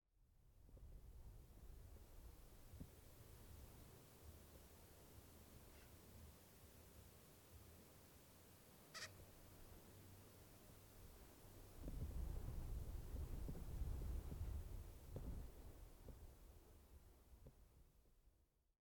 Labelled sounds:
Jack Snipe (Lymnocryptes minimus)
- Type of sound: nocturnal flight call
- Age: adult
- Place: Rùm, Highland Council, Scotland, United Kingdom
- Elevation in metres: 10
- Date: 2023-11-29 21:09